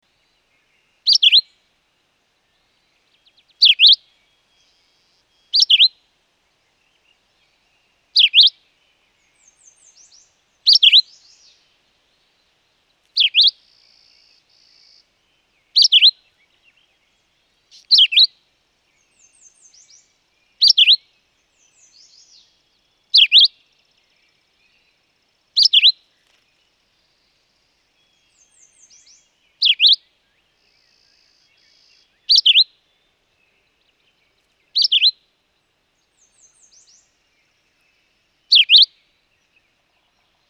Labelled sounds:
Philadelphia Vireo (Vireo philadelphicus)
- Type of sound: song
- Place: Brassey Road, British Columbia, Canada
- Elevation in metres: 850
- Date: 2014-05-31 08:00
- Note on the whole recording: song from the same bird as in XC189440 in response to pishing